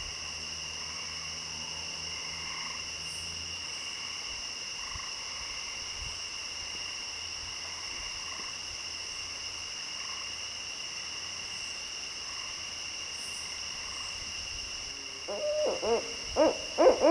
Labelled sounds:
Barred Owl (Strix varia)